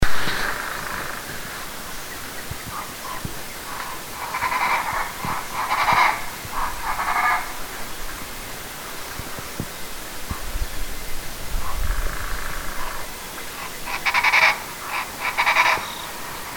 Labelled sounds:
Colombian Chachalaca (Ortalis columbiana)
- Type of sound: song
- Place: Laguna Las Coloradas, Gachantivá, Boyacá, Colombia
- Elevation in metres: 2400
- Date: 2017-09-07 08:20